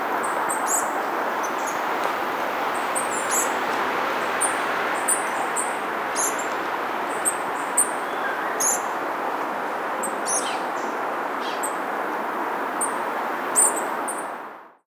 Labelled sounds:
Plain-colored Tanager (Tangara inornata)
- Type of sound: call
- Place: Metropolitan Park, Panama city, Panama
- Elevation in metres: 100
- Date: 2019-02-09 08:30